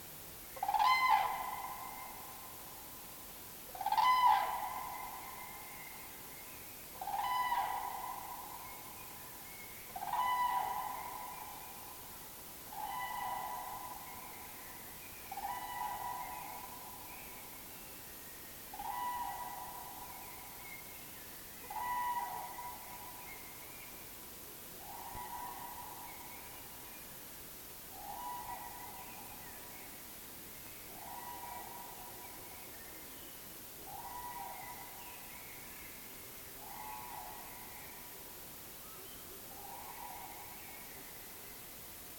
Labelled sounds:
Common Crane (Grus grus)
- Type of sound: call
- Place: Nousiainen, Southwest Finland, Finland
- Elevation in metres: 60
- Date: 2020-03-19 19:13